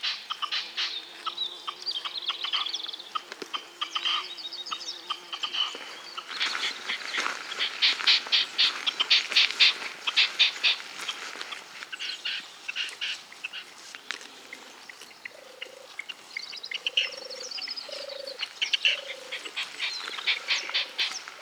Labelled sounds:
Red-legged Partridge (Alectoris rufa)
- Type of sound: song